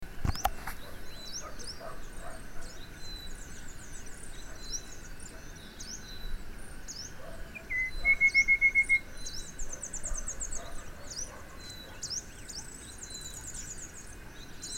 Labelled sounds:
Sichuan Leaf Warbler (Phylloscopus forresti)
- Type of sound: call
- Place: Anini, India
- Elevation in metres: 1700
- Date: 2019-04-11 05:14
- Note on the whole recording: 2+ birds